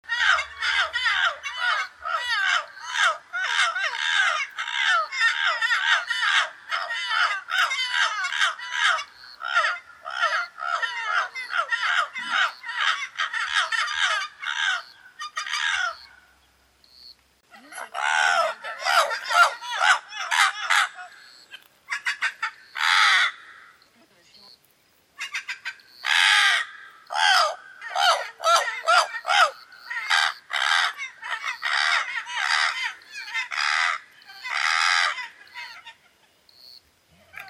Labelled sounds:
Red-throated Caracara (Ibycter americanus)
- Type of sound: song
- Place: Guapó, Goiás, Brazil
- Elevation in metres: 600
- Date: 2017-12-31 08:51